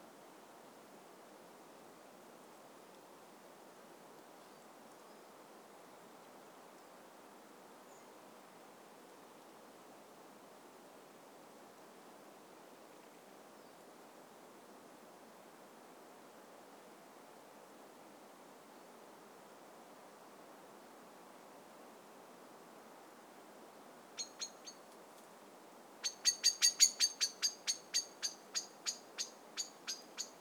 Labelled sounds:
Common Blackbird (Turdus merula)